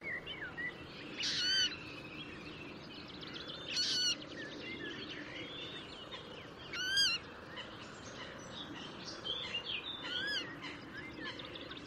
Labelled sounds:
Eurasian Coot (Fulica atra)
- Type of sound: call
- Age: juvenile
- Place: Creys-Mépieu, Isère, Auvergne-Rhône-Alpes, France
- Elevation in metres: 220
- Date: 2018-06-09 08:30